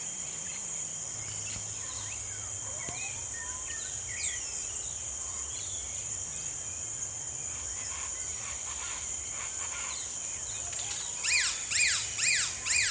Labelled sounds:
Plain Chachalaca (Ortalis vetula)
- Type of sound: call